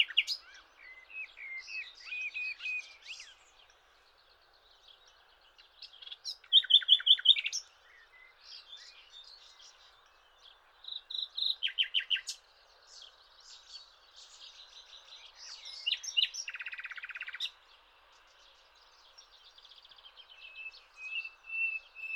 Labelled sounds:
Common Nightingale (Luscinia megarhynchos)